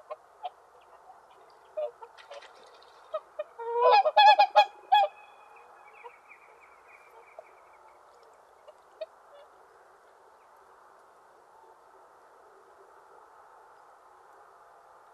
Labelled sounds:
Whooper Swan (Cygnus cygnus)
- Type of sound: call